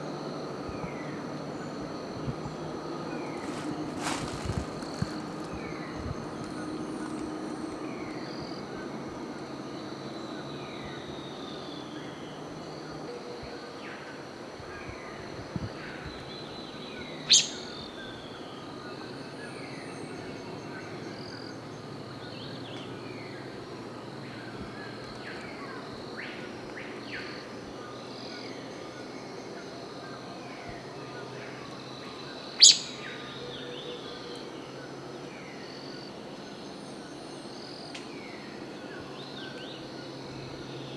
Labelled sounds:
Chestnut-belted Gnateater (Conopophaga aurita)
- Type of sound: song
- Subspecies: pallida
- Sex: male
- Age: adult
- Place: Parauapebas, Para, Brazil
- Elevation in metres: 440
- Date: 2020-10-07 06:30